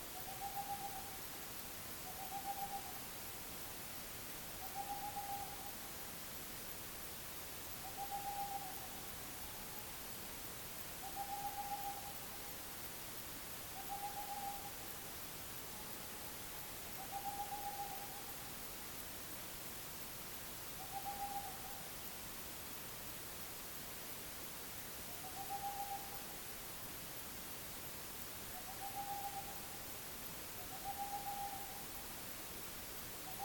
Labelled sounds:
Boreal Owl (Aegolius funereus)